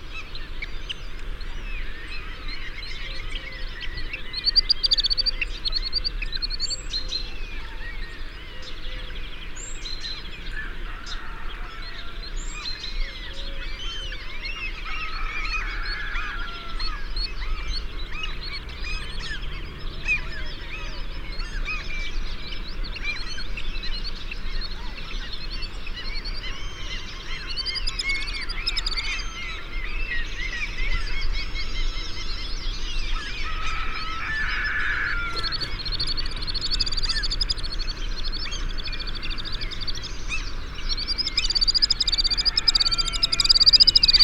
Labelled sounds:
Common Sandpiper (Actitis hypoleucos)